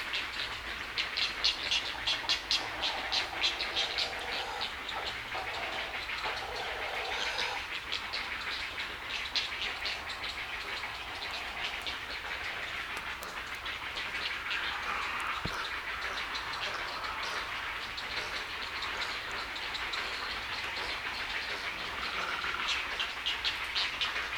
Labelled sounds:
Grey Heron (Ardea cinerea)